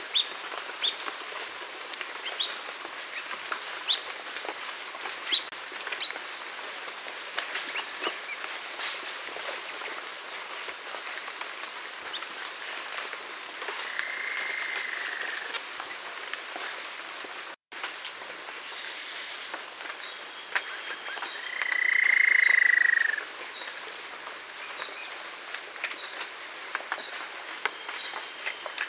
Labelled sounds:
Predicted Antwren (Herpsilochmus praedictus)
- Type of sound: song
- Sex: male
- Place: Humaitá, AM. Sítio Boa Fé, Brazil
- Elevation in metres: 60
- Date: 2003-03-31 08:21
- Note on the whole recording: terra firme forest - natural and after playback